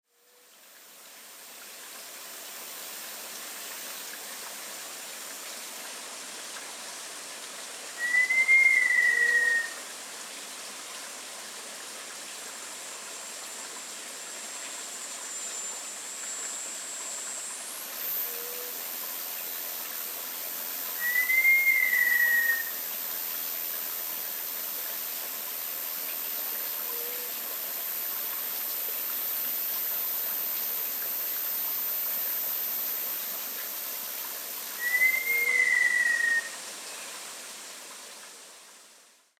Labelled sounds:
Little Tinamou (Crypturellus soui)
- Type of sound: song
- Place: Puntarenas, Costa Rica
- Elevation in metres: 260
- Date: 2012-08-16 11:00